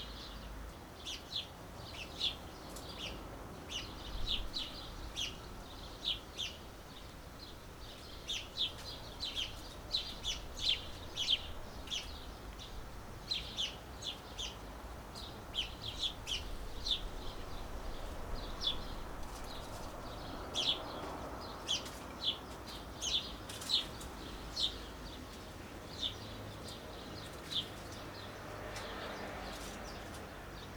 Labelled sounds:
House Sparrow (Passer domesticus)